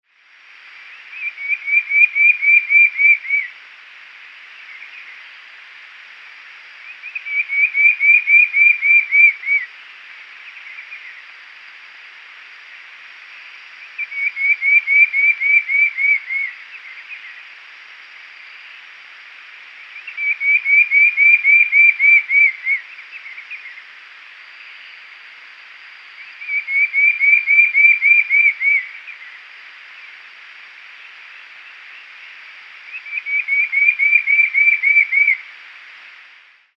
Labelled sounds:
Red-billed Scythebill (Campylorhamphus trochilirostris)
- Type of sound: song
- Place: Establecimiento Los Picasos, Tres Marias, Formosa, Argentina
- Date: 2005-02-10